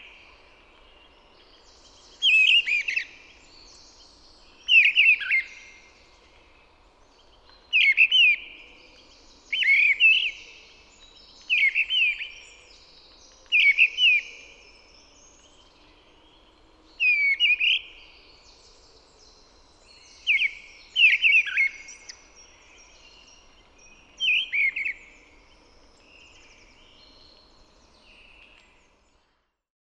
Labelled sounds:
Mistle Thrush (Turdus viscivorus)
- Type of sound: song